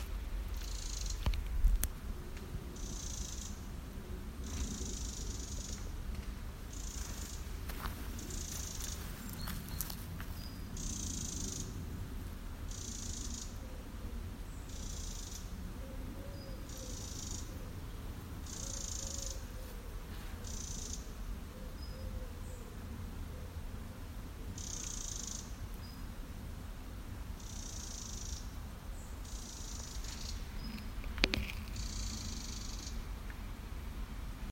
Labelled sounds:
Eurasian Wren (Troglodytes troglodytes)
- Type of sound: call
- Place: Provincial Domain Nieuwenhoven (near Sint-Truiden), Limburg, Vlaanderen, Belgium
- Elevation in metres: 80
- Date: 2020-08-10 18:00
- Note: laag in een struik